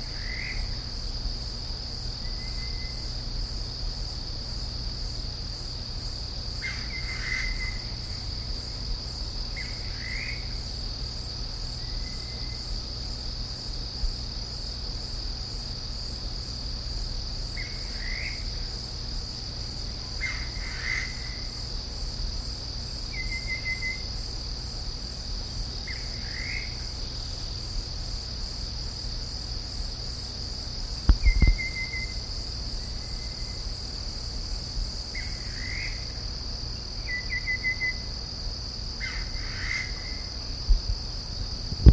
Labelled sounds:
Taiwan Bamboo Partridge (Bambusicola sonorivox)